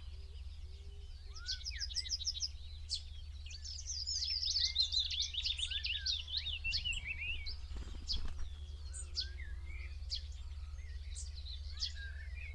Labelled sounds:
Willow Warbler (Phylloscopus trochilus)